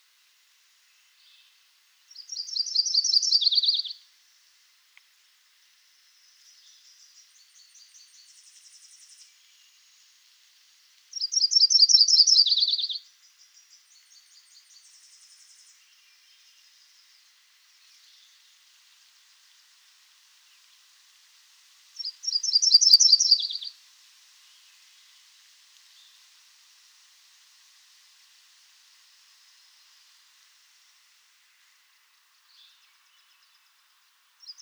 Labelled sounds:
Myrtle Warbler (Setophaga coronata)
- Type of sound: song